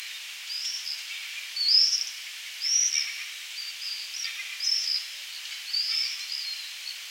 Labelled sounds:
Common Swift (Apus apus)
- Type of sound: nocturnal flight call
- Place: Bremerhaven, Bremen, Germany
- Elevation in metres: 10
- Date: 2023-07-28 22:15
- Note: Never recorded during the breeding season (although present). I suppose this concerns one or more migrants